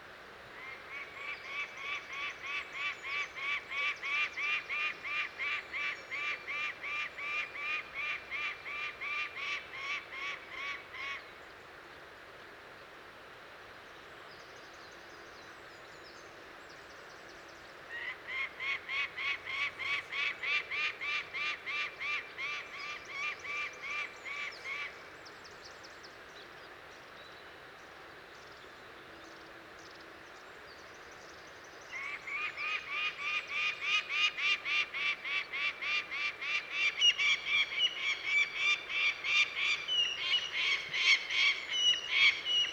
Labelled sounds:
Peregrine Falcon (Falco peregrinus)
- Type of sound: call